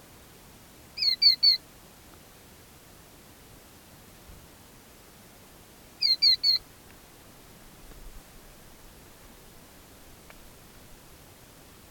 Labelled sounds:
Paramillo Tapaculo (Scytalopus canus)
- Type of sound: call?